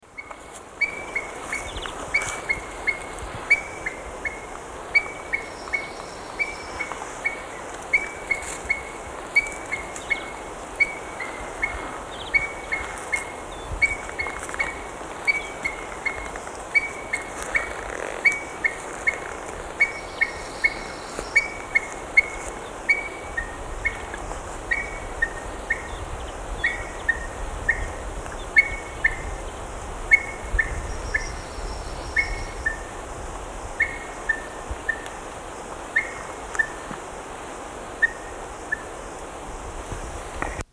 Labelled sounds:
Himalayan Monal (Lophophorus impejanus)
- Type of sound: alarm call
- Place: Great Himalayan NP, Himachal Pradesh, India
- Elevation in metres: 3000
- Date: 2003-04-04 10:00